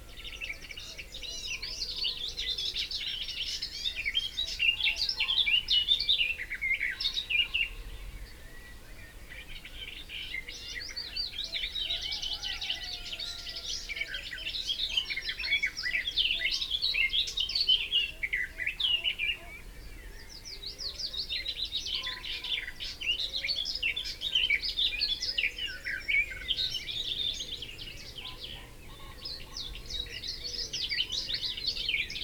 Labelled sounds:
Garden Warbler (Sylvia borin)
- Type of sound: song